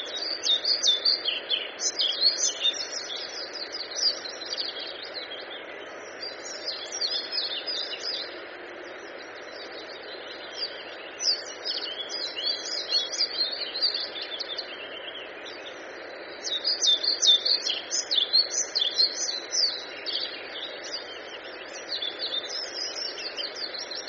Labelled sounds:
European Pied Flycatcher (Ficedula hypoleuca)
- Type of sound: song